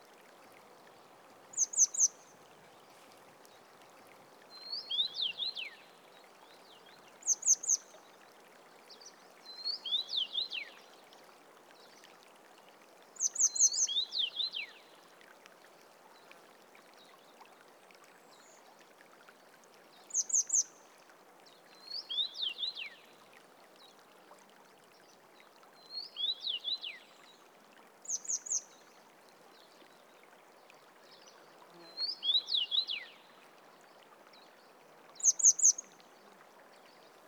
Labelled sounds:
Grey Wagtail (Motacilla cinerea)
- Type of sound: song
- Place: Karasay District, Almaty Province, Kazakhstan
- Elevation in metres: 2360
- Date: 2022-06-19 11:36